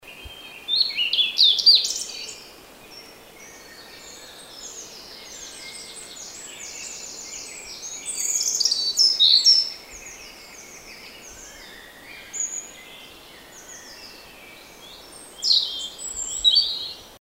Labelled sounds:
European Robin (Erithacus rubecula)
- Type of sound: song
- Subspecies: rubecula
- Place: Domaine du Rey, Lignairolles, France
- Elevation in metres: 300
- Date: 2011-05-12